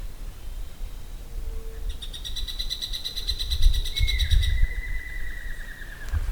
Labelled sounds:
Little Woodpecker (Veniliornis passerinus)
- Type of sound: song
- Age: adult
- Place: Taquaral de Goiás, Taquaral de Goiás, Goiás, Brazil
- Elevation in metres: 750
- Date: 2023-07-20 7:52
- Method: in the hand